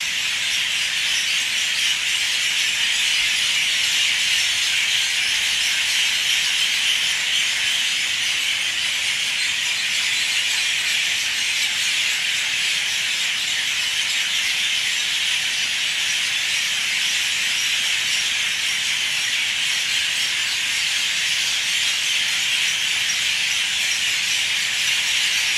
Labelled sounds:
Common Myna (Acridotheres tristis)
- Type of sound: call
- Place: Grand Gaube, Rivière du Rempart District, Mauritius
- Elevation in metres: 10
- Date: 2010-09-04 18:00
- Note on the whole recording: communal tree roost of several thousand birds